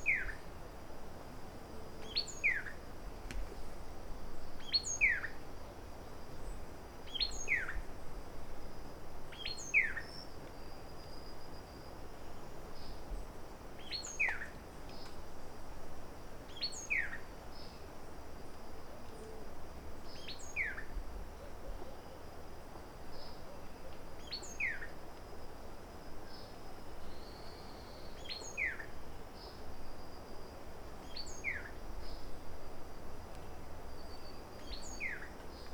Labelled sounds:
Grey-breasted Wood Wren (Henicorhina leucophrys)
- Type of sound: song